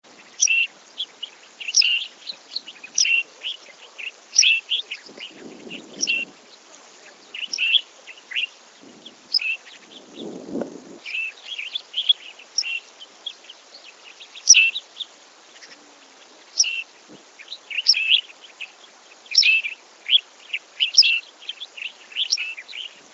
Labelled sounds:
Great Grey Shrike (Lanius excubitor)
- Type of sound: song
- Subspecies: algeriensis
- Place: Oued Massa, Morocco
- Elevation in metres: 10
- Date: 2008-09-23